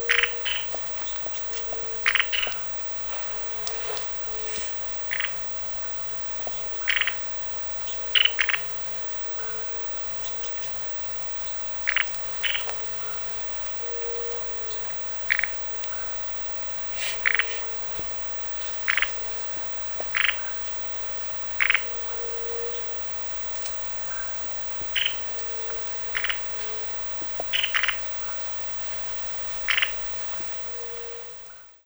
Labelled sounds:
Ochre-faced Tody-Flycatcher (Poecilotriccus plumbeiceps)
- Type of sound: call